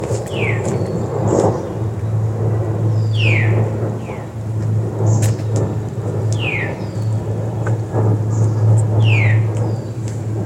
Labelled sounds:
Veery (Catharus fuscescens)
- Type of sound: call
- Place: Milton, Regional Municipality of Halton, Ontario, Canada
- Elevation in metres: 320
- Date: 2021-07-11 11:00
- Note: Plz help ID. Discovering new places. Deep woods